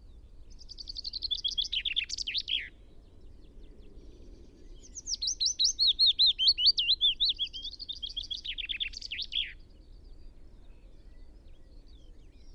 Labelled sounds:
Willow Warbler (Phylloscopus trochilus)
- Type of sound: song